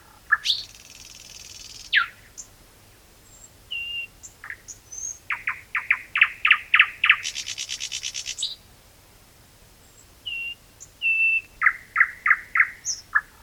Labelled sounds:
Thrush Nightingale (Luscinia luscinia)
- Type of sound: song